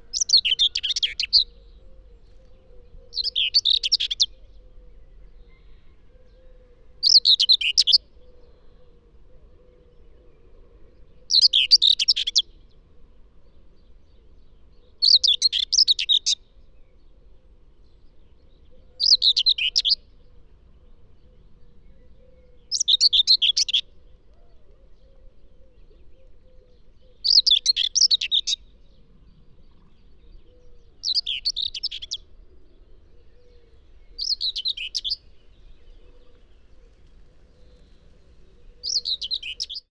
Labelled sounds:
Common Whitethroat (Curruca communis)
- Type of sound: song